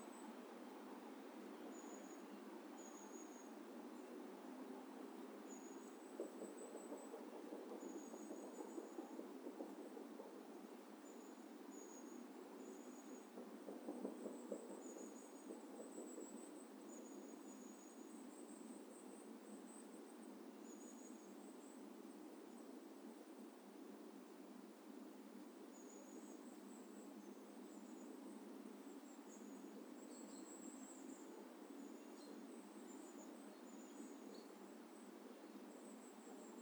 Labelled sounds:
Long-tailed Tit (Aegithalos caudatus)